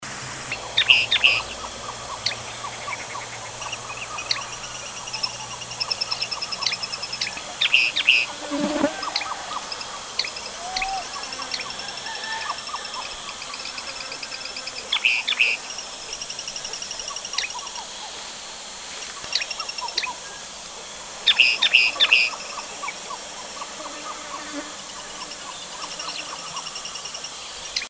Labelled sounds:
Madagascar Swamp Warbler (Acrocephalus newtoni)
- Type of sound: call, song
- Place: Ankarafantsika National Park, Mahajanga Province, Madagascar
- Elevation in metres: 110
- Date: 2013-12-03 16:30
- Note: At the edge of a small lake in reeds